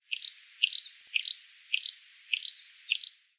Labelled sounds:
Neddicky (Cisticola fulvicapilla)
- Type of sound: call
- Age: adult
- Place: City of Matlosana, Southern DC, North West, South Africa
- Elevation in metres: 1400
- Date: 2020-03-03 17:00
- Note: Bird making call I have not heard before. From row of bushes along farm road